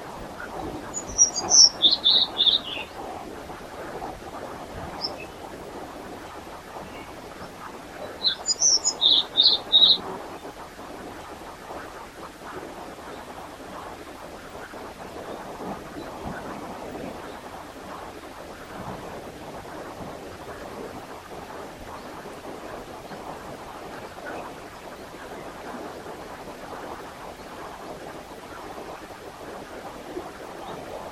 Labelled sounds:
Semicollared Flycatcher (Ficedula semitorquata)